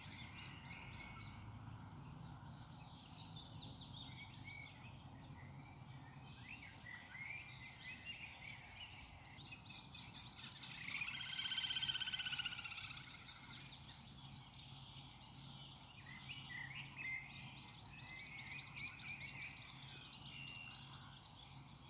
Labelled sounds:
Little Grebe (Tachybaptus ruficollis)
- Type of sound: begging call